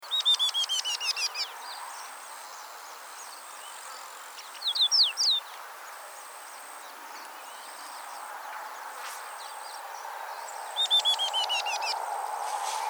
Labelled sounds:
Spectacled Weaver (Ploceus ocularis)
- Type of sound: song
- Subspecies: suahelicus
- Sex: male
- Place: Malawi, Lilongwe airport dambo, Central Region
- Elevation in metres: 1200
- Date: 2015-12-04 08:05
- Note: I've edited out a lot of noisy stuff, so the space between each song phrase is not correct